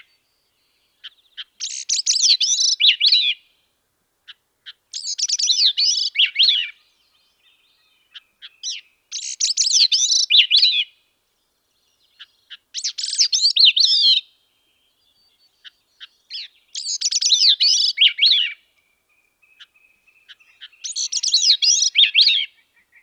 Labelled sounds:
Grey-cheeked Thrush (Catharus minimus)
- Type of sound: song